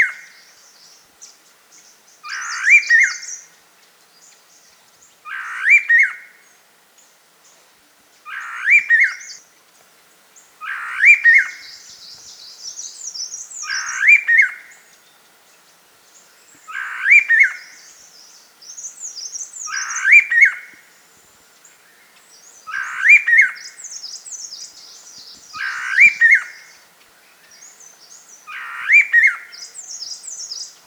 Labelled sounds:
Silver-eared Laughingthrush (Trochalopteron melanostigma)
- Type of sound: song